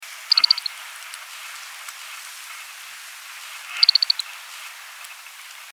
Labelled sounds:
Smith's Longspur (Calcarius pictus)
- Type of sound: call
- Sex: male
- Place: Denali Highway MP17-71 (nr Maclaran River), Matanuska-Susitna, Alaska, United States
- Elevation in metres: 950
- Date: 2015-06-09 10:14